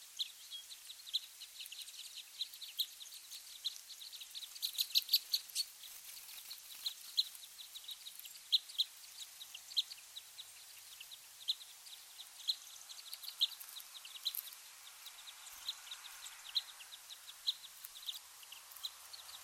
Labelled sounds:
Red Crossbill (Loxia curvirostra)